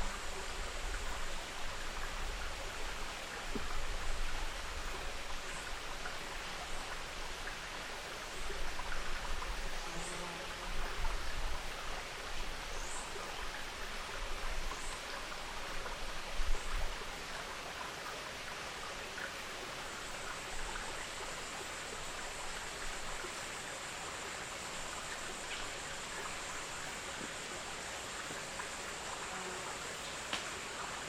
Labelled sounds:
Colombian Mountain Grackle (Macroagelaius subalaris)
- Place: PNN Alto Guanentá, Reserva Cachalú, Colombia
- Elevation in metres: 1980
- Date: 2001-06-24